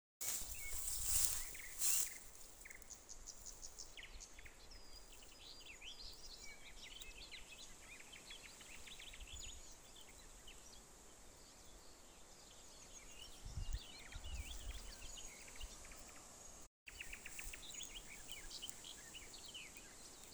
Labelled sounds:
Thrush Nightingale (Luscinia luscinia)
- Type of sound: song
- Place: Bye, Strömsund Municipality, Jämtlands län, Sweden
- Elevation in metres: 300
- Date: 2022-06-04 07:15